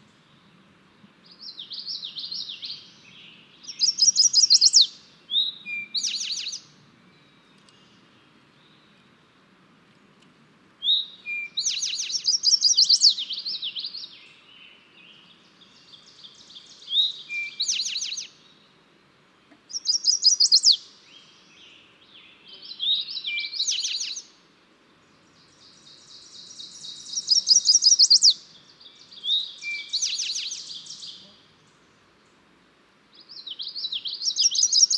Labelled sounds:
Chestnut-sided Warbler (Setophaga pensylvanica)
- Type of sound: song